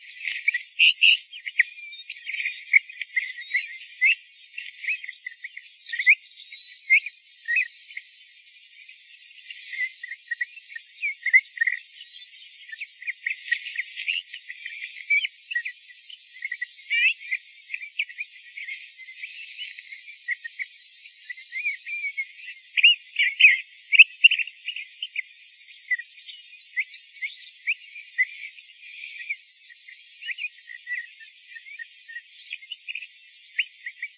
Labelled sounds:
Curve-billed Thrasher (Toxostoma curvirostre)
- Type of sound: song
- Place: Tucson, Pima County, Arizona, United States
- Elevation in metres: 650
- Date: 2015-10-28 15:00
- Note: Desert scrub, near small running stream of water in a ditch, with bushes and tall grass in the vicinity. Mild temperature, lightly overcast sky. It sounded like the bird was probably 3-4 feet off the ground, but I don't know for sure